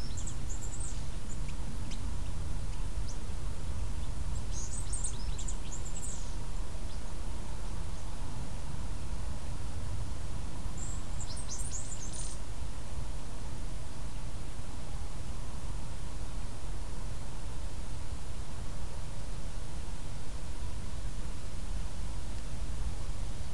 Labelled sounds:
Dusky Grasswren (Amytornis purnelli)